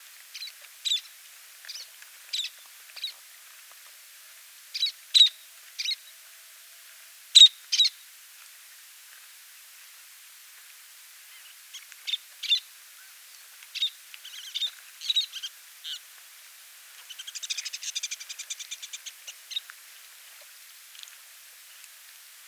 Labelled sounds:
Least Tern (Sternula antillarum)
- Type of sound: call, flight call
- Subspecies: browni
- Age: adult
- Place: Minas Mordor, Sinaloa, Mexico
- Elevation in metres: 50
- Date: 2020-06-01 08:00